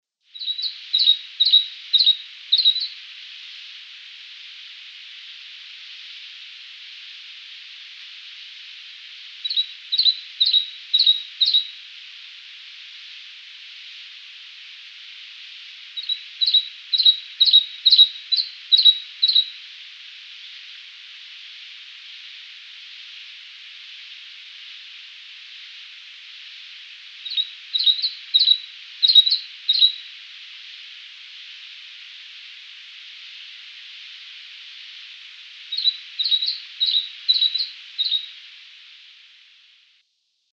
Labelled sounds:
Black-hooded Sierra Finch (Phrygilus atriceps)
- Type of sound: song
- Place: Quebrada de Toconao, II Region, Chile